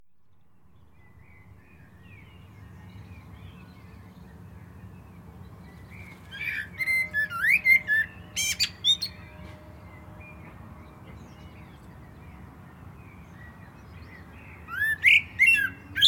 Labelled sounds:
Common Blackbird (Turdus merula)
- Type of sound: song
- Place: Hochdorf / Eberdingen, Baden-Württemberg, Germany
- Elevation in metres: 360
- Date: 2016-06-22
- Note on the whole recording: Perched on rooftop in village. Probably same bird as in XC332985, XC333036, XC333044, XC333045, XC333046, and XC333047